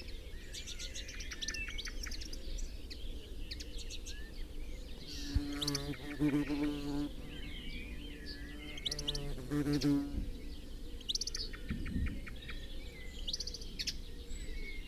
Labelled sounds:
Common Linnet (Linaria cannabina)